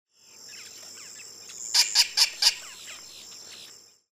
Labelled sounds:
Least Bittern (Ixobrychus exilis)
- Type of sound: call
- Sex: female
- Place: Viera Wetlands, Florida, United States
- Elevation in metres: 10
- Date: 2017-06-03 07:01
- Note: adult, This is the first time that I've actually witnessed a Least Bittern make this common call. They are normally hidden when they do this, common year-round call